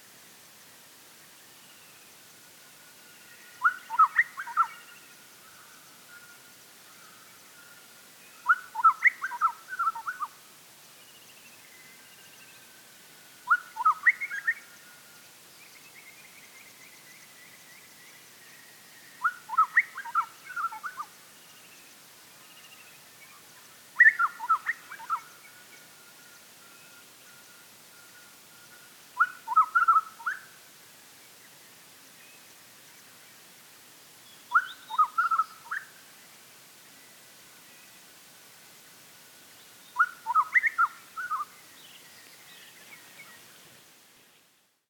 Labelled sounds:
Grey Butcherbird (Cracticus torquatus)